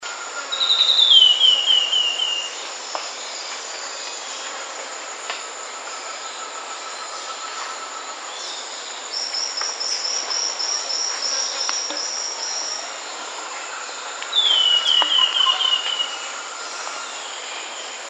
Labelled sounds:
Cinnamon Becard (Pachyramphus cinnamomeus)
- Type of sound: song
- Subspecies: cinnamomeus
- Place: NW of La Celica, Pichincha, Ecuador
- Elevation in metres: 250
- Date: 2001-02-19 08:30